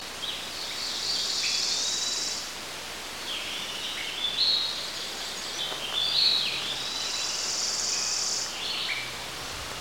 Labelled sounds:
Worm-eating Warbler (Helmitheros vermivorum)
- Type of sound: song
- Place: Ozark Mountains, AR, United States
- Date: 1999-04-24 07:00
- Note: ID certainty 100%. (Archiv. tape 73 side A track 12 seq. B)